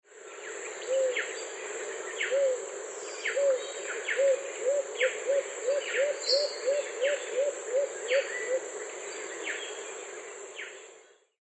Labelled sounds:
Crimson-crowned Fruit Dove (Ptilinopus porphyraceus)
- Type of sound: song
- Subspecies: fasciatus
- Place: Western Samoa Upolu, Lake Lanoto'o, Western Samoa
- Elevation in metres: 650
- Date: 2012-07-06 08:26